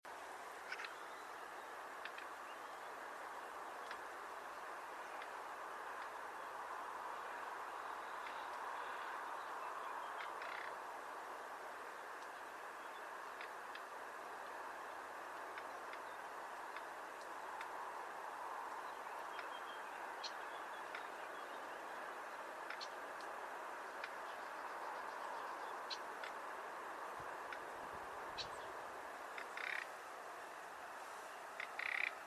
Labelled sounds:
Common Nightingale (Luscinia megarhynchos)
- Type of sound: alarm call
- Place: Arda Beach (near Afife), Viana do Castelo, Viana do Castelo, Portugal
- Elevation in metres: 0
- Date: 2018-08-11 09:25